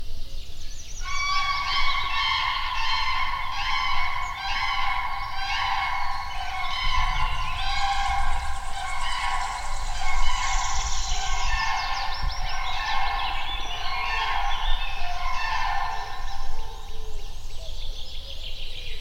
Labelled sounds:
Common Crane (Grus grus)
- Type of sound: song
- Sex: female, male
- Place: Biebrza Marshes, Poland
- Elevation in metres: 110
- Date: 2018-04-29 07:00
- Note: strong wind